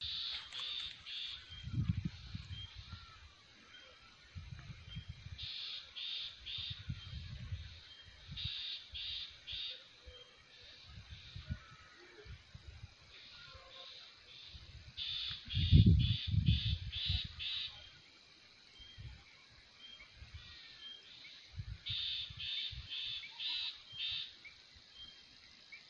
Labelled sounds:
Northern Fiscal (Lanius humeralis)
- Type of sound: call
- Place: Mandegee farm, oloitoktok, Kenya
- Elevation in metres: 1500
- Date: 2020-08-23 18:34
- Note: two birds approaching a single bird on a dry branch then it flew away to a nearby tree then they started responding to each other